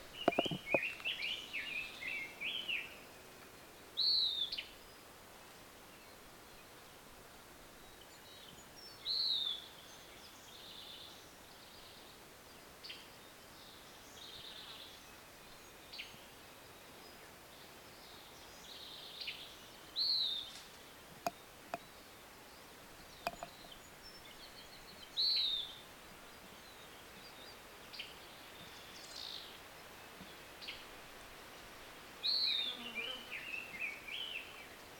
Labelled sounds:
Summer Tanager (Piranga rubra)
- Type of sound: song
- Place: Kern River Preserve, Kern County, California, United States
- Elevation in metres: 800
- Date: 2018-06-16 10:48
- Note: Recorded in a riparian area with Fremont Cottonwoods and extensive underbrush. Equipment: Sony PCM-M10 and a Sennheiser MKE-400. Edits: trimmed and normalized to -3 dB